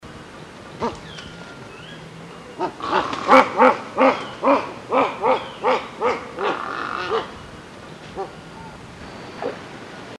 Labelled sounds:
Rufescent Tiger Heron (Tigrisoma lineatum)
- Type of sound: alarm call, call
- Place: Rio Pixaim, Poconé, Mato Grosso, Brazil
- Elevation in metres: 120
- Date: 2004-07-10 11:10